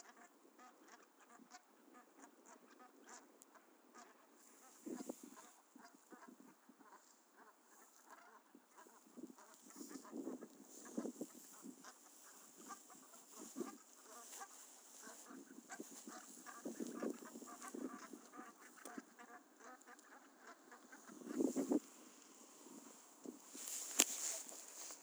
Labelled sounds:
Brant Goose (Branta bernicla)